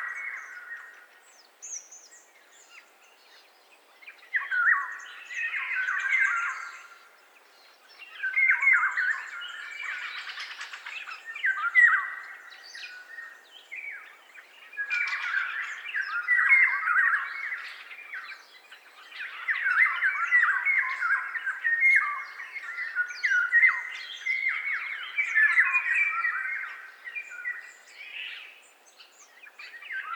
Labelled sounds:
Eurasian Golden Oriole (Oriolus oriolus)